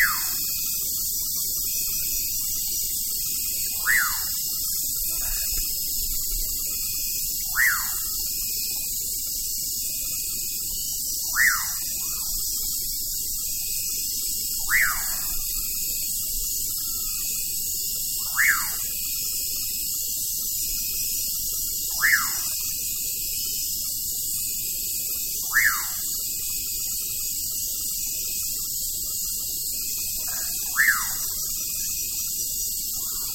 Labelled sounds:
Pauraque (Nyctidromus albicollis)
- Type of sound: song